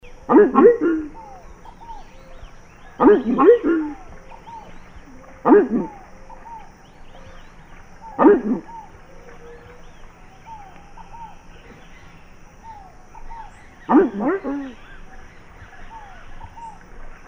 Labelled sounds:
Horned Screamer (Anhima cornuta)
- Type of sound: canto
- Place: Área 3 - Consultoria Terracal, Guadalupe-PI, Piauí, Brazil
- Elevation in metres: 180
- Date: 2015-03-16 07:30